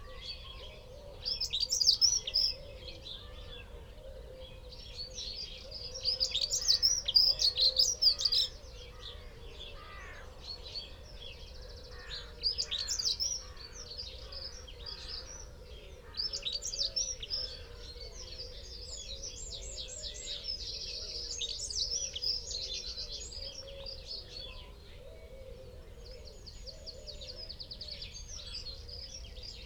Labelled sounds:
Dunnock (Prunella modularis)
- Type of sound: song